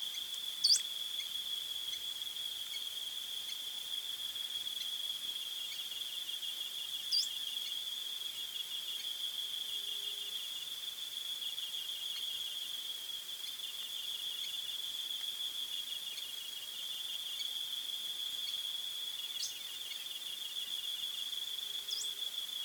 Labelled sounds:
Planalto Hermit (Phaethornis pretrei)
- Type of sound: flight call
- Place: Itabirito, Minas Gerais, Brazil
- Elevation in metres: 850
- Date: 2013-04-25 06:50